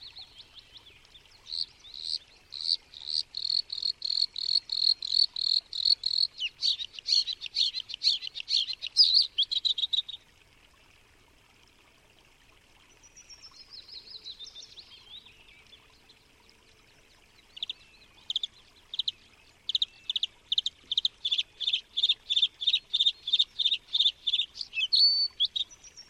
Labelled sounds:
Bluethroat (Luscinia svecica)
- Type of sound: song